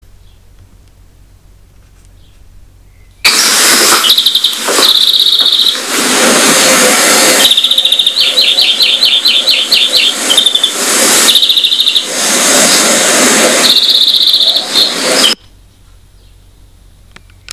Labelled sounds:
European Greenfinch (Chloris chloris)
- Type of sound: call
- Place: Roosendaal, Roosendaal, Noord-Brabant, Netherlands
- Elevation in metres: 10
- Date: 2022-05-20 11:15